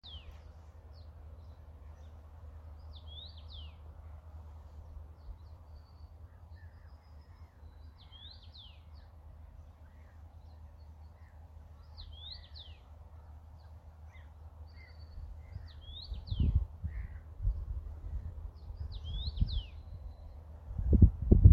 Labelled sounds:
Common Rosefinch (Carpodacus erythrinus)
- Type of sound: song
- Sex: male
- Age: adult
- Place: Hjälstaviken Lilla Parnassen, Sweden
- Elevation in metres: 3
- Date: 2023-05-15 13:30
- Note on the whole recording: Bushes north of small deciduous forest